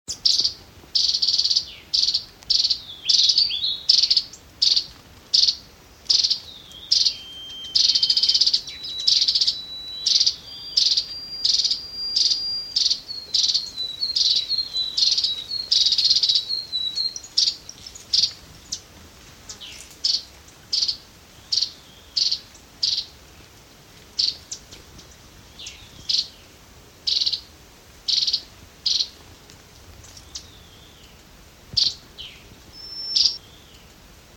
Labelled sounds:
Rufous-winged Fulvetta (Schoeniparus castaneceps)
- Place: Balfai, Trashigang, Bhutan
- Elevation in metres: 2100
- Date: 2020-05-07 07:00